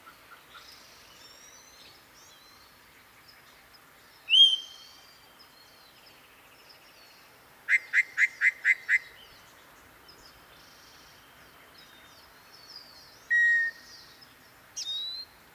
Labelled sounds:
Yellow-breasted Chat (Icteria virens)
- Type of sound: song